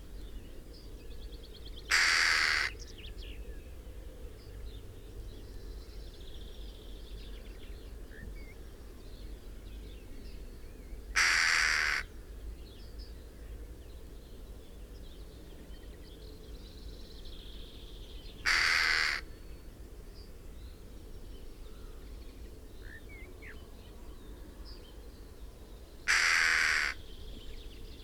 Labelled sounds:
Western Jackdaw (Coloeus monedula)
- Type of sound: call